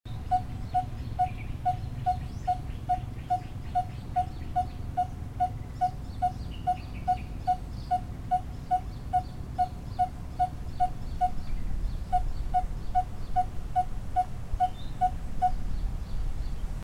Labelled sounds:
Coppersmith Barbet (Psilopogon haemacephalus)
- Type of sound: song
- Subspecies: indicus
- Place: Suan Luang Rama IX Park, Bangkok, Thailand
- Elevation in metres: 0
- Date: 2015-08-17 11:40